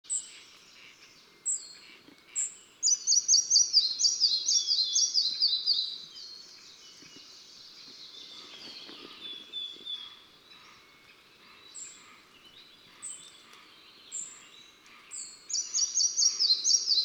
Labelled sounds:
Red-breasted Flycatcher (Ficedula parva)
- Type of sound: song
- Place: Shalinskiy rayon, Sverdlovsk Oblast, Russian Federation
- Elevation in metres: 240
- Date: 2007-06-08 17:00